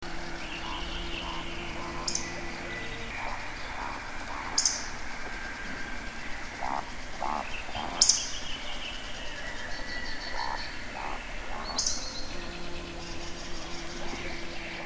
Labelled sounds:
Eurasian Woodcock (Scolopax rusticola)
- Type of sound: song
- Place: Kalkkinen, Asikkala, Finland
- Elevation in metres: 80
- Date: 1985-06-01